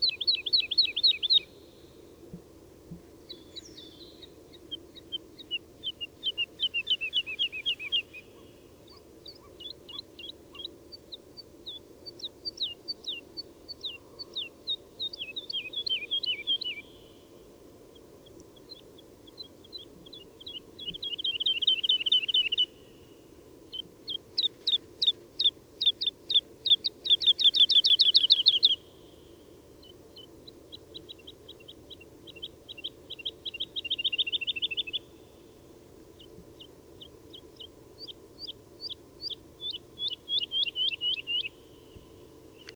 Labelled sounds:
Woodlark (Lullula arborea)
- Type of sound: song